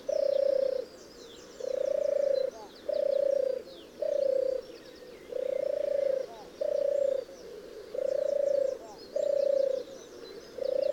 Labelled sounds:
European Turtle Dove (Streptopelia turtur)
- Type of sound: song